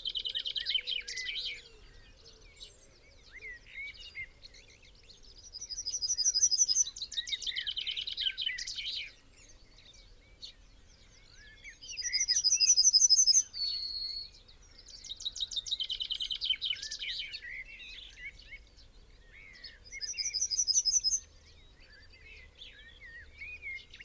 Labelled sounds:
Yellowhammer (Emberiza citrinella)